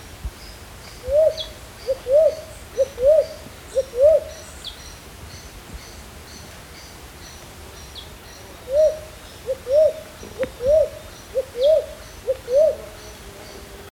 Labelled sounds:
Great Cuckoo-Dove (Reinwardtoena reinwardti)
- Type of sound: song